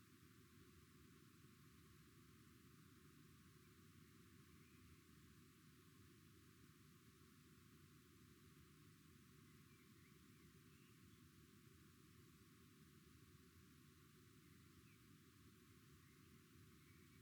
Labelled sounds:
Common Blackbird (Turdus merula)
- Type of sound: dawn song